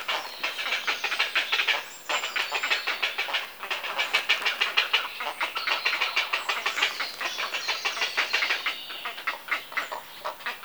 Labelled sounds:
Grey Heron (Ardea cinerea)